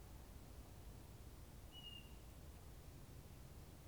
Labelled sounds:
European Golden Plover (Pluvialis apricaria)
- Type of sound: flight call, nocturnal flight call
- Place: Otegem, Belgium
- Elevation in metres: 30
- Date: 2024-03-18 00:58